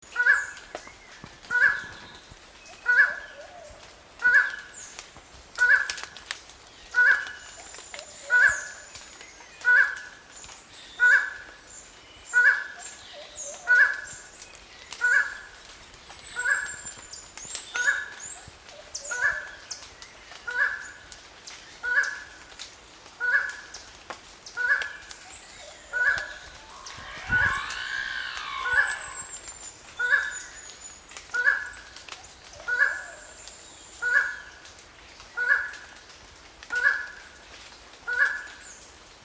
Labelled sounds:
Highland Tinamou (Nothocercus bonapartei)
- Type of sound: song
- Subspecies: plumbeiceps
- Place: Sector Colibrí, Cordillera del Cóndor (Zamora Chinchipe), Ecuador
- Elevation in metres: 1400
- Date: 2012-11-09 08:00
- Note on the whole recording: Paper REO Photo